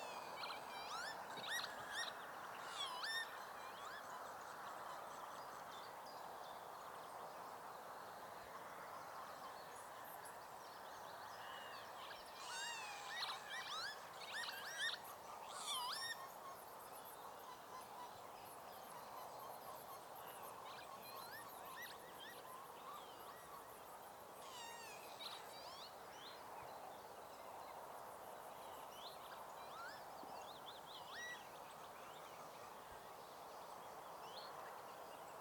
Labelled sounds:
Northern Lapwing (Vanellus vanellus)